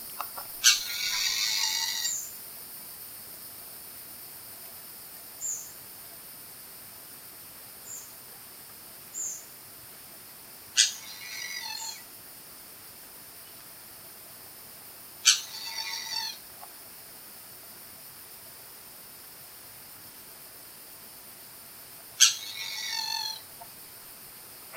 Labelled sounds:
Whitehead's Broadbill (Calyptomena whiteheadi)
- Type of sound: call
- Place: Mt Kinabalu Nr Park HQ Sabah, Malaysia
- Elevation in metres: 1563
- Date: 2018-03-30 08:30